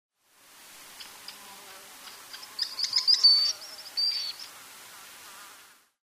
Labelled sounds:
Swallow-winged Puffbird (Chelidoptera tenebrosa)
- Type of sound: call
- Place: Flor de Inirida, Guainía, Colombia
- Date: 2021-11-22 08:00